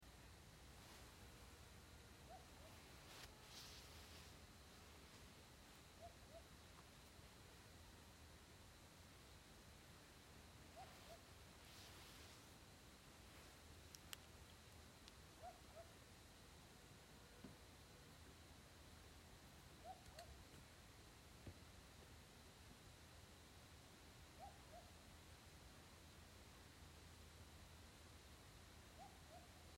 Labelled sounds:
Barking Owl (Ninox connivens)
- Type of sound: song
- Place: Kakadu National Park (near Kakadu), Northern Territory, Australia
- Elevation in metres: 80
- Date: 2023-06-26 07:00